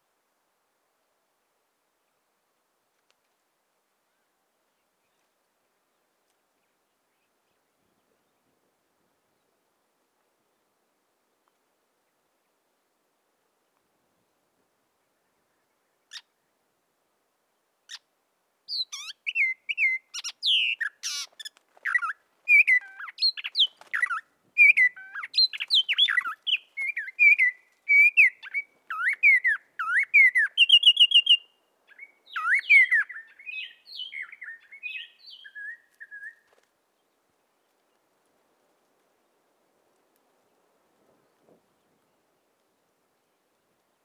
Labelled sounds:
Spotted Palm Thrush (Cichladusa guttata)
- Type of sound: song